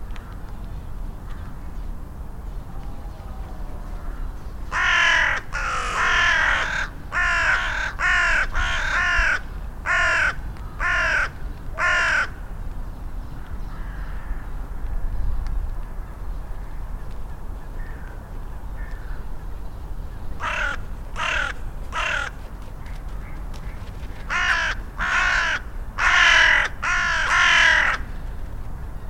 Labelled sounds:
Carrion Crow (Corvus corone)
- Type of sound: call